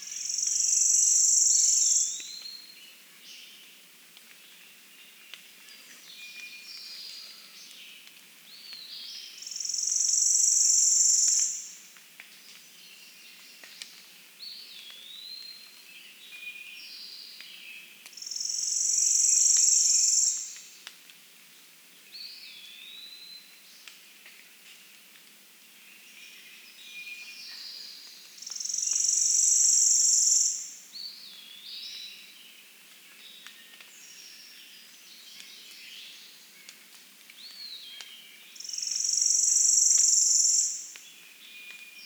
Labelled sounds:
Worm-eating Warbler (Helmitheros vermivorum)
- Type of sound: song